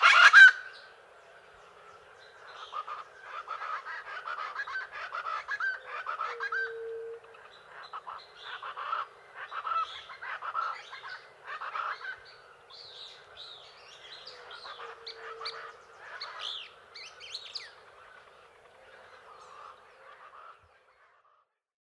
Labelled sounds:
Plain Chachalaca (Ortalis vetula)